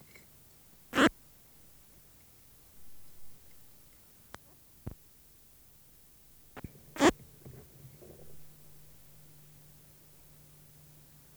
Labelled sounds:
Poecilimon luschani
- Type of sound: calling song